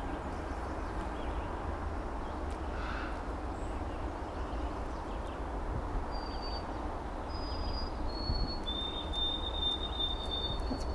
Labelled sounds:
White-throated Sparrow (Zonotrichia albicollis)
- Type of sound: song